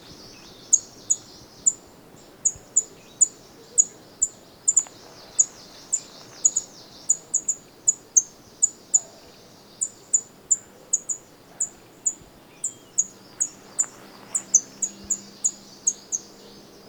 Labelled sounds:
Buff-barred Warbler (Phylloscopus pulcher)
- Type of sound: call
- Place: Doi Inthanon National Park, Summit, Thailand
- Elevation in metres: 2500
- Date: 2014-03-04 08:15
- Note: Two or more birds, in stunted trees at summit marsh